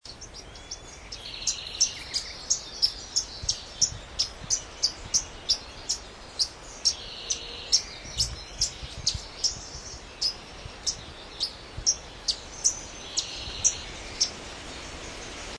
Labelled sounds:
White-vented Violetear (Colibri serrirostris)
- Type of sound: song
- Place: Taquaril - Petrópolis - RJ, Brazil
- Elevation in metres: 1000
- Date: 2006-09-28 7:00